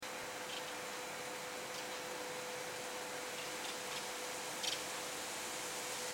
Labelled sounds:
Redwing (Turdus iliacus)
- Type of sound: nocturnal flight call
- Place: Nantes, Loire-Atlantique, Pays de la Loire, France
- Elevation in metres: 40
- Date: 2020-11-05 05:30